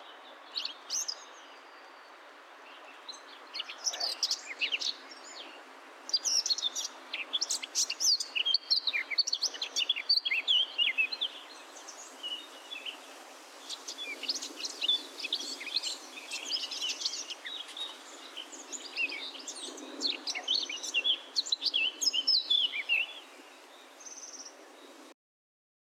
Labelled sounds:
Eurasian Blackcap (Sylvia atricapilla)
- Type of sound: song